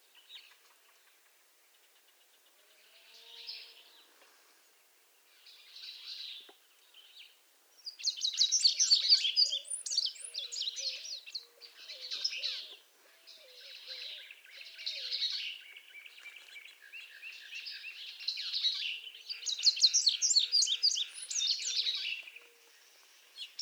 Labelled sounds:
Indigo Bunting (Passerina cyanea)